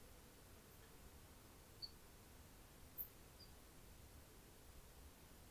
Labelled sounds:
Ortolan Bunting (Emberiza hortulana)
- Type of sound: nocturnal flight call
- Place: Cuenca Alta del Manzanares (near Soto del Real), Madrid, Comunidad de Madrid, Spain
- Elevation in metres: 950
- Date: 2020-09-15 02:00